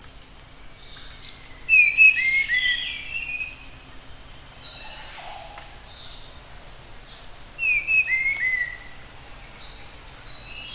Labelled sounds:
White-breasted Wood Wren (Henicorhina leucosticta)
- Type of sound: song
- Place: La Jungla, Los Tuxtlas, Vera Cruz, Mexico
- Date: 2003-04-06 12:00
- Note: ID certainty 100%. (Archiv. tape 161 side B track 7 seq. A)